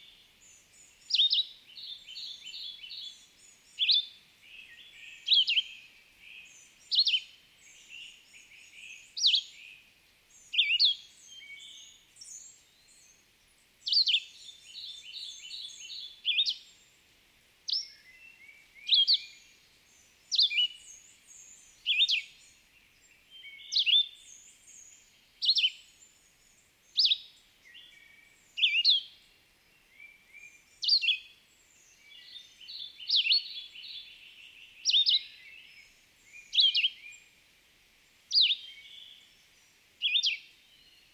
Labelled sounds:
Red-eyed Vireo (Vireo olivaceus)
- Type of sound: song